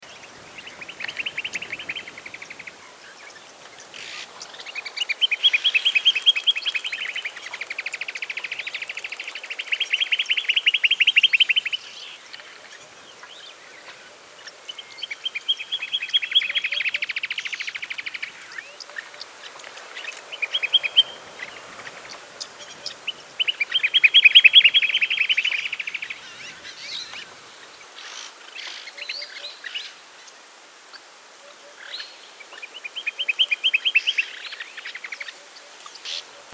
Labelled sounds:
Banded Parisoma (Curruca boehmi)
- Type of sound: duet, song
- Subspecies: boehmi
- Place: Tarangire National Park, Tanzania
- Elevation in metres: 1200
- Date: 2017-10-30 08:40
- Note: [thanks to James Bradley for confirming the ID]